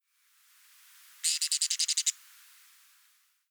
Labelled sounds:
Plain-mantled Tit-Spinetail (Leptasthenura aegithaloides)
- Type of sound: call
- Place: Minas de Paramillos, Villavicencio, Mendoza, Argentina
- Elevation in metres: 2800
- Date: 2018-10-15 07:30